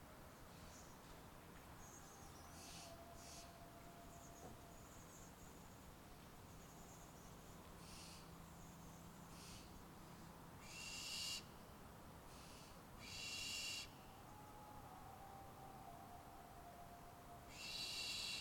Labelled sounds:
Western Barn Owl (Tyto alba)